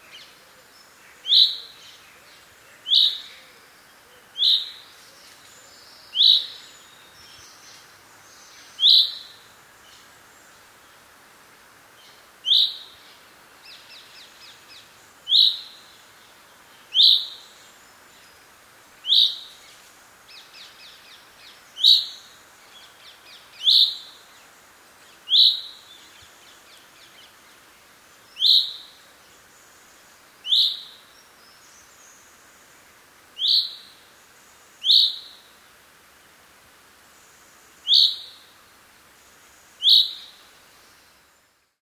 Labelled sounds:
Common Chaffinch (Fringilla coelebs)
- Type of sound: call